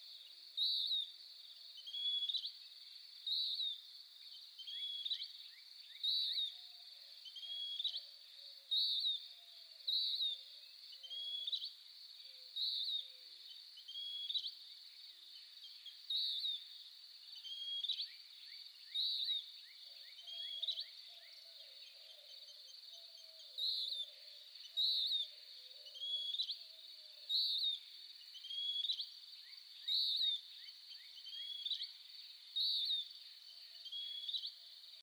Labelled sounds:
Western Wood Pewee (Contopus sordidulus)
- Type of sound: dawn song